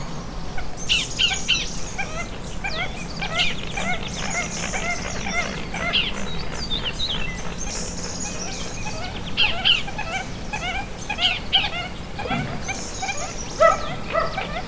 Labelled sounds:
American Coot (Fulica americana)
- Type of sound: song
- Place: Hostal Xieti, Vereda Guáquira, Lago de Tota (5.553, -72.950) - Tota, Boyacá, Colombia
- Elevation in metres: 3015
- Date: 2020-06-22 08:10